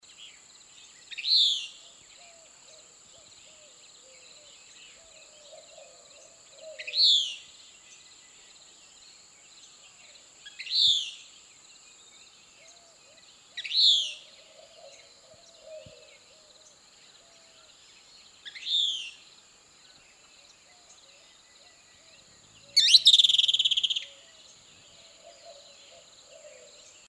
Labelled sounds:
Thick-billed Kingbird (Tyrannus crassirostris)
- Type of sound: song
- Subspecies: pompalis
- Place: Sycamore Canyon, Pajarito Mtns, Santa Cruz County, Arizona, United States
- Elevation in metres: 1200
- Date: 2009-07-18 05:25